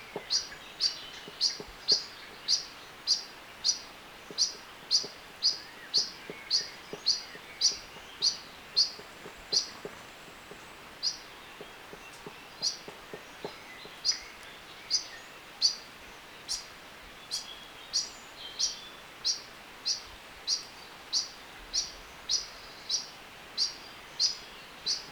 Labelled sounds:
Atlas Pied Flycatcher (Ficedula speculigera)